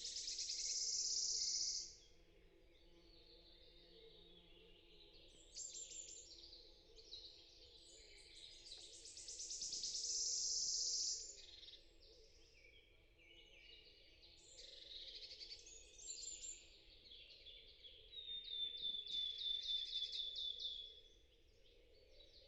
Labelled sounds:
Wood Warbler (Phylloscopus sibilatrix)
- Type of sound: song